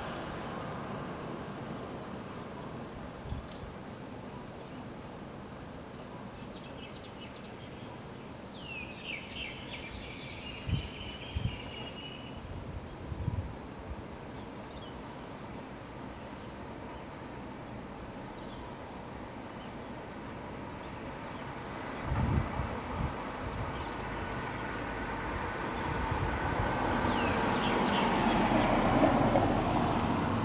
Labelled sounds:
Common Myna (Acridotheres tristis)